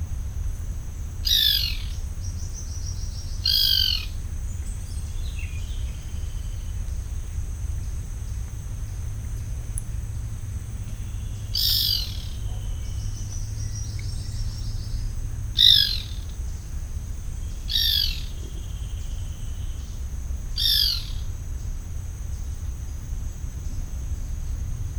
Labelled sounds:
Dusky Antbird (Cercomacroides tyrannina)
- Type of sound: call